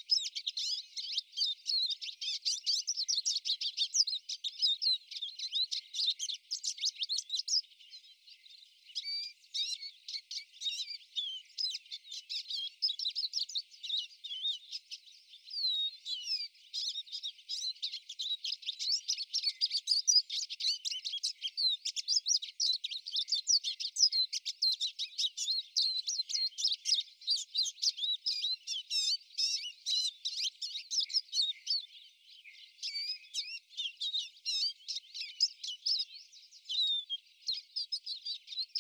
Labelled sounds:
Lesser Goldfinch (Spinus psaltria)
- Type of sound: song